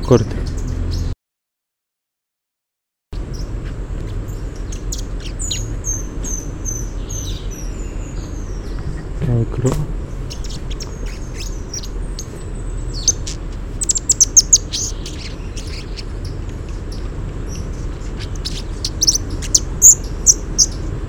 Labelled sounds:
Scaly-breasted Hummingbird (Phaeochroa cuvierii)
- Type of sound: song